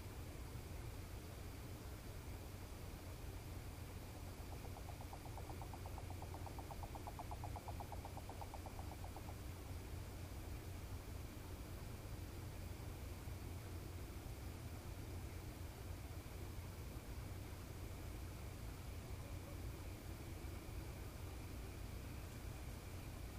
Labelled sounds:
Red-necked Nightjar (Caprimulgus ruficollis)